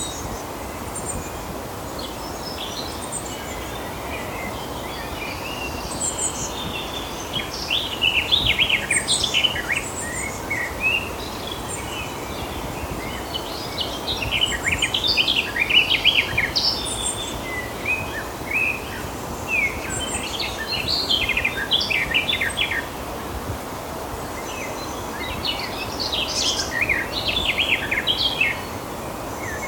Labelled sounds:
Garden Warbler (Sylvia borin)
- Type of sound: song